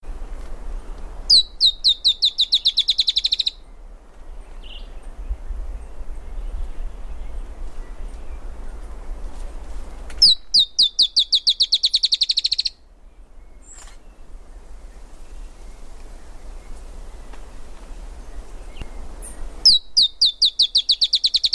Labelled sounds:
Dusky-tailed Antbird (Drymophila malura)
- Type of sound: song
- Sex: male
- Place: Serra da Roçinha, Timbé do Sul, Santa Catarina, Brazil
- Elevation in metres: 900
- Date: 2014-12-14 15:00
- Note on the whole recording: Altomontane forest with Chusquea bamboos